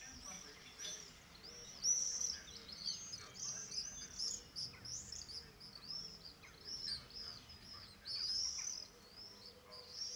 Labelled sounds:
Common Swift (Apus apus)
- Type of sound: flight call